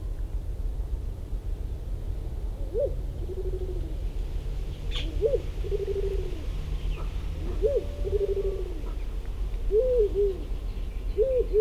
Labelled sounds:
Mourning Collared Dove (Streptopelia decipiens)
- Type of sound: song
- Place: Mairi (near Maiduguri), Jere, Borno, Nigeria
- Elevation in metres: 320
- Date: 2022-04-02 16:30